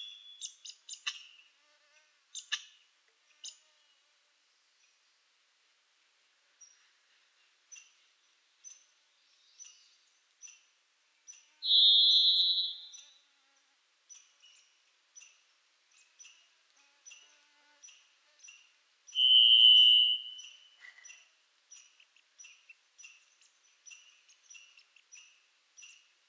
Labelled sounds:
Varied Thrush (Ixoreus naevius)
- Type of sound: song